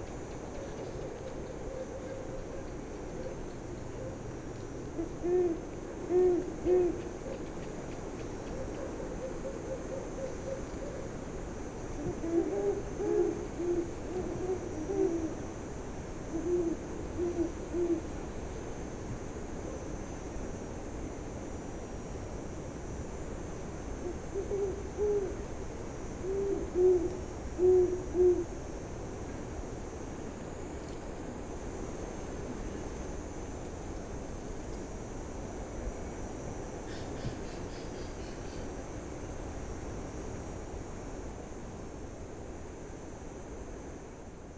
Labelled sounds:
Great Horned Owl (Bubo virginianus)